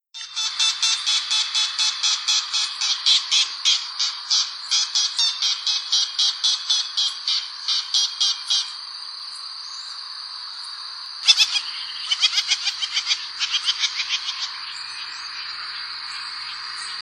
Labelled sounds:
Wattled Jacana (Jacana jacana)
- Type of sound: alarm call, song
- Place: Praia Grande, Ubatuba, São Paulo, Brazil
- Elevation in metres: 10
- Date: 2016-06-29 07:00